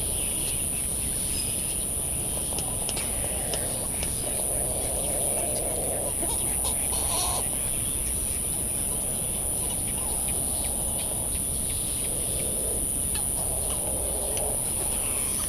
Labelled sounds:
Bonin Petrel (Pterodroma hypoleuca)